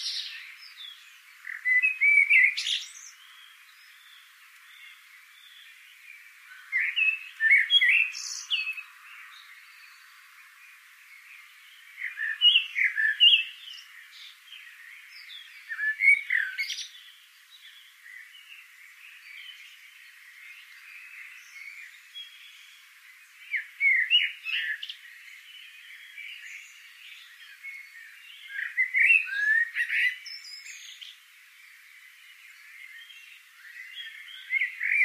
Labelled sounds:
Common Blackbird (Turdus merula)
- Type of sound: song